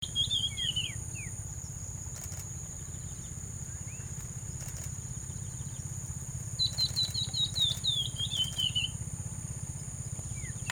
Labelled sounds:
Jerdon's Babbler (Chrysomma altirostre)
- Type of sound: call
- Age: adult
- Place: Nyaungdon, Maubin, Ayeyarwady, Myanmar
- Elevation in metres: 0
- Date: 2016-05-04 07:30